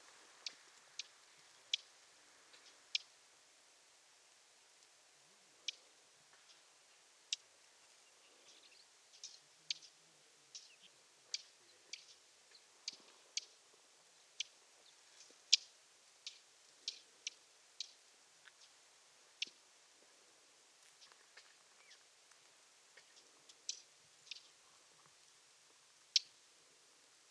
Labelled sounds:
Dusky Warbler (Phylloscopus fuscatus)
- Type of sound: call
- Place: Chandmani, Khovd, Mongolia
- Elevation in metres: 3000
- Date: 2022-08-30 14:00